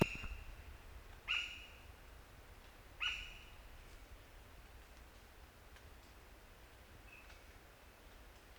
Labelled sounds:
Red-collared Woodpecker (Picus rabieri)
- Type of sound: call
- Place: Cuc Phuong National Park, Vietnam
- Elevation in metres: 480
- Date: 2015-11-19 09:30
- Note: Recording not edited. Secondary, mixed semi-evergreen rainforest with bamboo stands